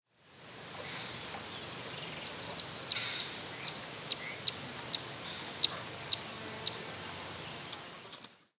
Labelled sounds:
Tawny-flanked Prinia (Prinia subflava)
- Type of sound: call
- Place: Manyeleti Game Reserve, South Africa
- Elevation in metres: 360
- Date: 2023-08-31 07:30